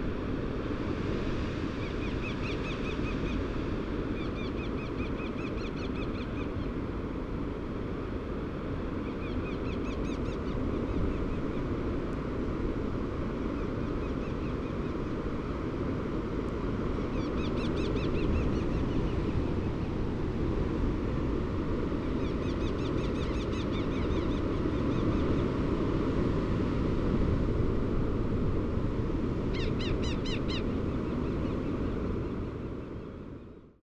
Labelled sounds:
Eleonora's Falcon (Falco eleonorae)
- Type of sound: call